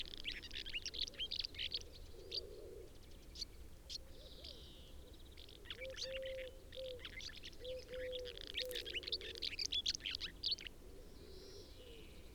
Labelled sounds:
Common House Martin (Delichon urbicum)
- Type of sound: call, flight call, song
- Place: Ryedale District (near Helperthorpe), North Yorkshire, England, United Kingdom
- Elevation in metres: 80
- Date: 2015-08-11 06:53
- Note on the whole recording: House martin calls ... not filtered ... parabolic